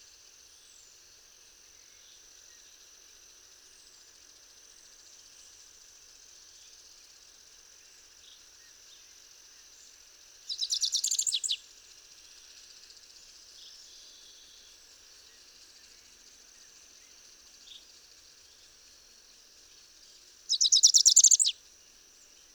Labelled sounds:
Rufous-crowned Sparrow (Aimophila ruficeps)
- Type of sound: song